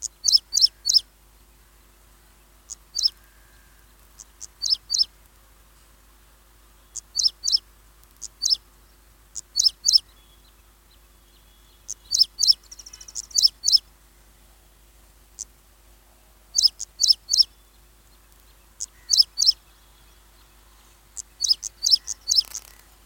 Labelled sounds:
Ashy Prinia (Prinia socialis)
- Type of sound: song